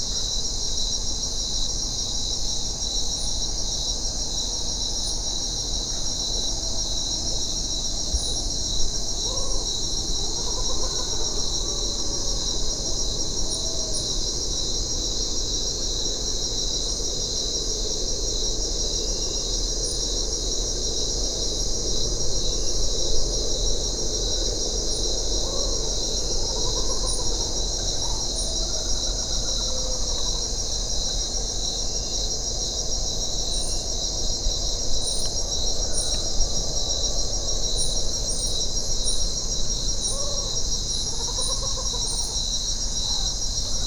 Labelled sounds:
Pacific Screech Owl (Megascops cooperi)
- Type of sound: song